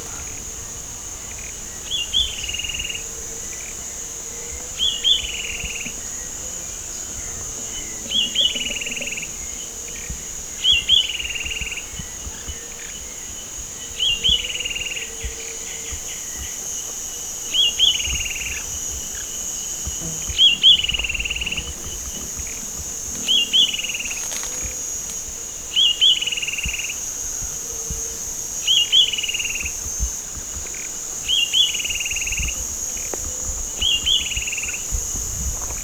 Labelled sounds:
Ashy-headed Greenlet (Hylophilus pectoralis)
- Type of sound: song
- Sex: male
- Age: adult
- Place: Quebrada Upaquihua (Tarapoto) San Martin, Peru
- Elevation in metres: 420
- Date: 2022-11-08 06:30